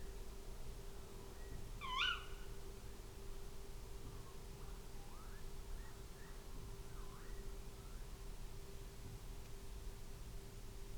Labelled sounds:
Tawny Owl (Strix aluco)
- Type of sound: call